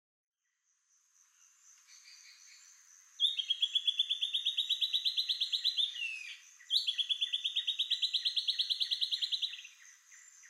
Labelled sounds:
Silvered Antbird (Sclateria naevia)
- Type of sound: song
- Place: Guatemala - Kourou, French Guiana
- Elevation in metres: 0
- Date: 2010-06-12 08:11